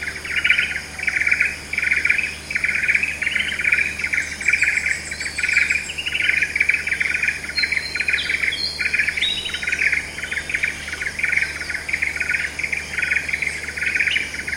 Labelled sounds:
Blue-eared Barbet (Psilopogon duvaucelii)